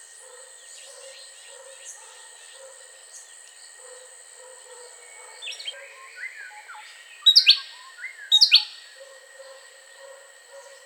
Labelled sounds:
Riverside Wren (Cantorchilus semibadius)
- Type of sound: song